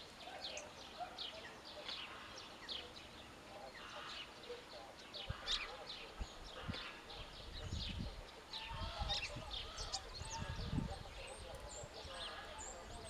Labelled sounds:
Eurasian Tree Sparrow (Passer montanus)